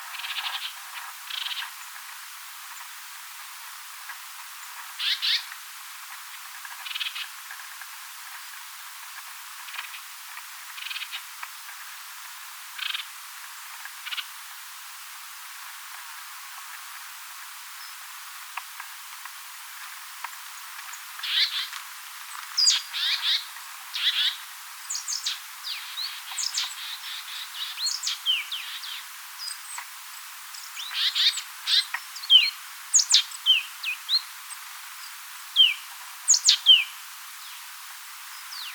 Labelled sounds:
Coal Tit (Periparus ater)
- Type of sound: call
- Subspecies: cypriotes
- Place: Mount Olympos, Limassol, Cyprus
- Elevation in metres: 1800
- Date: 2016-07-28 16:30